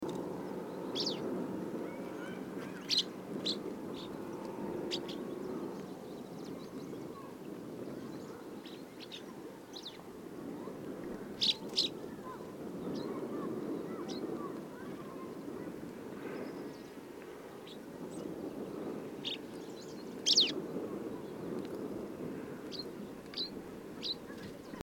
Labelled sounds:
Yemen Serin (Crithagra menachensis)
- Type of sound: call
- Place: Dhofar, Tawi Atayr, Oman
- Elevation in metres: 200
- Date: 2010-01-31 11:00
- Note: Birds seen at about 30m. Series of calls